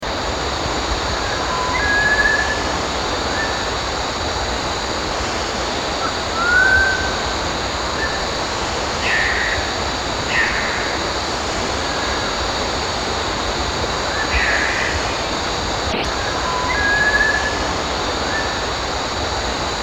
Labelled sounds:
Bornean Bristlehead (Pityriasis gymnocephala)
- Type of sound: call
- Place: near Borneo Rainforest Lodge, Danum Valley, Sabah, Malaysia
- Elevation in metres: 180
- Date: 1996-12-24 09:30